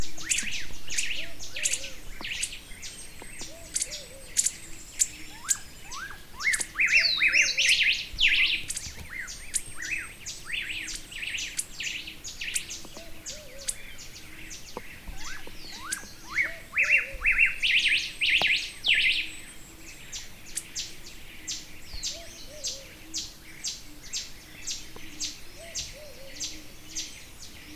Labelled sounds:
Buff-thighed Puffleg (Haplophaedia assimilis)
- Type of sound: song
- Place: Apa-Apa, La Paz, BO, Bolivia
- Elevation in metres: 2400
- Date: 2005-04-12 06:03
- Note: Habitat: Cloudforest. Weather: Clearish, drizzle later. Perch height: 4m. Distance to observer: 2m. Id-ed by: Voice+Sight. Sex of main vocalizer: ?. Number vocalizing: 1